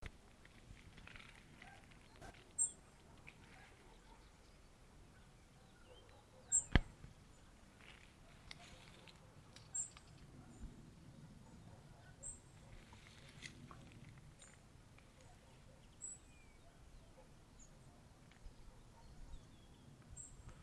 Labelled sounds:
European Robin (Erithacus rubecula)
- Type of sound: call
- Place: São João das Lampas, Sintra, Lisboa, Portugal
- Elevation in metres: 40
- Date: 2018-09-29 09:00
- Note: Filtering was used. I initially thought it could be Regulus ignicapilla